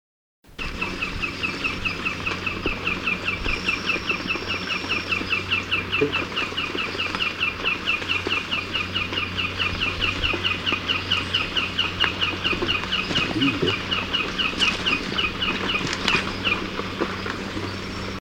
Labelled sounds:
El Oro Tapaculo (Scytalopus robbinsi)
- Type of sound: song, fast song
- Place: El Oro: Reserva Buenaventura 9 km WNW Piñas, Ecuador
- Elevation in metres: 900
- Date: 1991-12-09